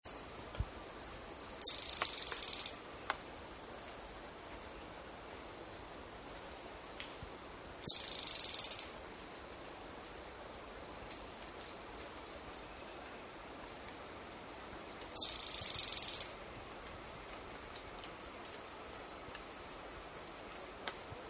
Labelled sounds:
Cinnamon Flycatcher (Pyrrhomyias cinnamomeus)
- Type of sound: trill
- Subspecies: pyrrhopterus
- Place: Sector El Zarza, Cordillera del Cóndor (Zamora Chinchipe), Ecuador
- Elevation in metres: 1500
- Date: 2012-11-10 10:00